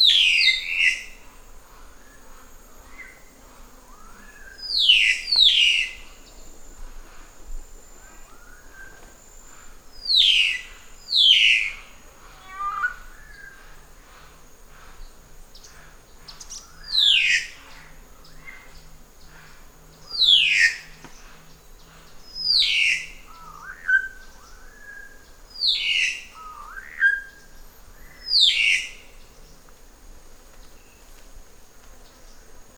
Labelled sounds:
Long-tailed Myna (Mino kreffti)
- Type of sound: call